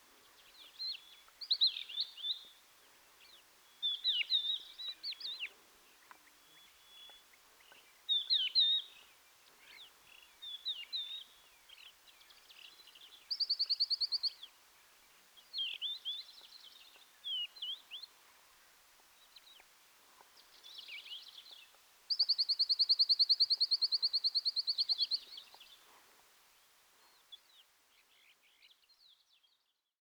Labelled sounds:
Crested Lark (Galerida cristata)
- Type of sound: song